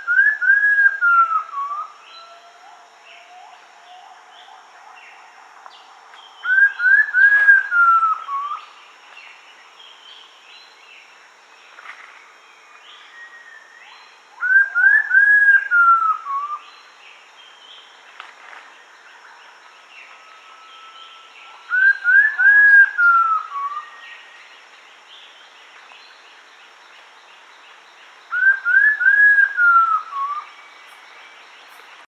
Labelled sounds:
Black-throated Wren-Babbler (Turdinus atrigularis)
- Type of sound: song